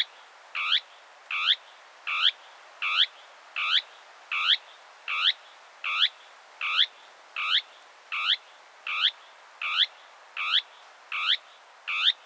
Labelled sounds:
Dusky Tapaculo (Scytalopus fuscus)
- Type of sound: song